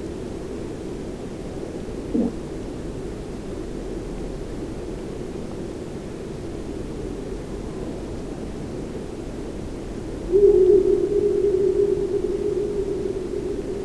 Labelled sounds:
Ural Owl (Strix uralensis)